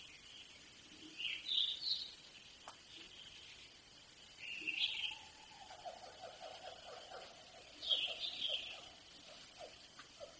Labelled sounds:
Yellow-rumped Flycatcher (Ficedula zanthopygia)
- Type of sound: song